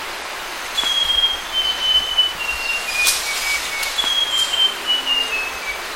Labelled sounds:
Plain Gerygone (Gerygone inornata)
- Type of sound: song
- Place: Wetar Island, Indonesia
- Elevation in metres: 190
- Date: 2014-10-11 12:30